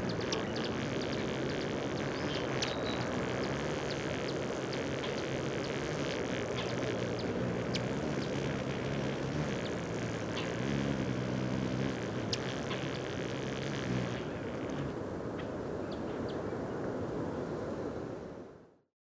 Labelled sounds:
Lucifer Sheartail (Calothorax lucifer)